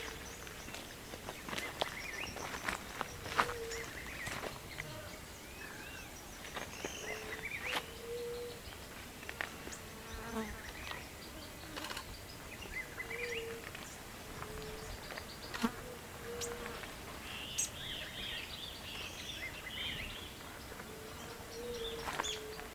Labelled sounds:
Mouse-colored Tyrannulet (Phaeomyias murina)
- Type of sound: song
- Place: Reserva Forestal_Victoria Caldas, Colombia
- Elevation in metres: 950
- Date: 2011-02-14 09:00